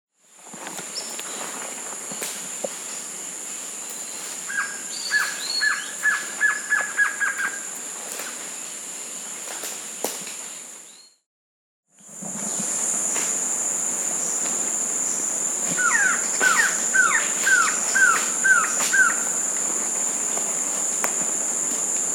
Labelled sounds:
Glossy Antshrike (Sakesphorus luctuosus)
- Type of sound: call, song
- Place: Island near mouth of Rio Madeira, State of Amazonas, Brazil
- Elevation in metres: 10
- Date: 2017-09-21 14:30